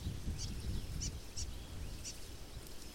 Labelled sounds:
Regal Sunbird (Cinnyris regius)
- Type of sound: call
- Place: Bufumbira (near Kanaba), Wilaya ya Kisoro, Mkoa wa Magharibi, Uganda
- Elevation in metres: 2300
- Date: 2005-11-21 12:00